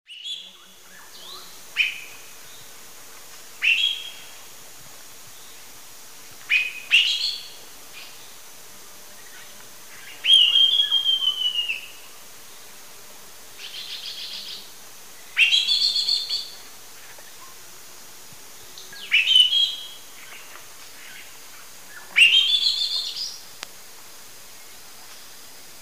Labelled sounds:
Lawrence's Thrush (Turdus lawrencii)
- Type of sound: call, song
- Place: Napo: 'Gareno (Guaponi) Lodge', Ecuador
- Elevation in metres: 480